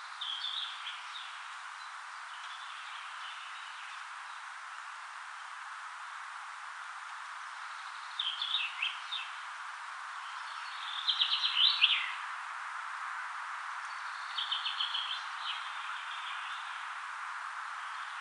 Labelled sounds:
Common Chaffinch (Fringilla coelebs)
- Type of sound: song